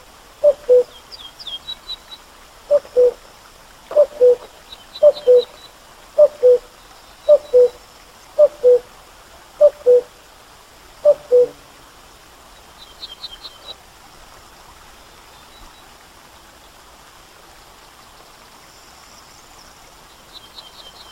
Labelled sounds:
Common Cuckoo (Cuculus canorus)
- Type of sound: song